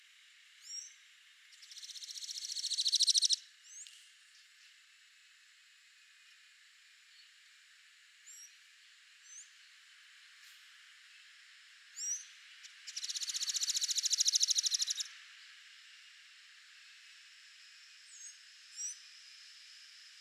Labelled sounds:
Yellow-winged Tanager (Thraupis abbas)
- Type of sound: call, song
- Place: Los Manantiales, Agua Dulce Municipality, Veracruz, Mexico
- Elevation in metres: 10
- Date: 2023-11-12 14:24